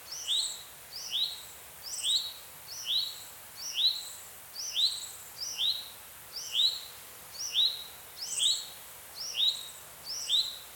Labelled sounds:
Hutton's Vireo (Vireo huttoni)
- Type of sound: song
- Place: Westham Island, Vancouver, Canada
- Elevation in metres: 0
- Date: 2020-02-14 13:00
- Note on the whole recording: Recorded by cell phone Samsung Galaxy J5 built-in microphone. High-pass filter (1000Hz, 6dB) and slight noize reduction (level5) were applied